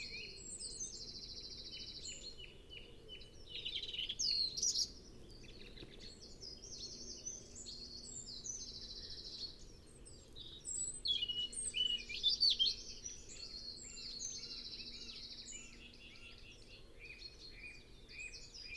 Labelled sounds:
European Robin (Erithacus rubecula)
- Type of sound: song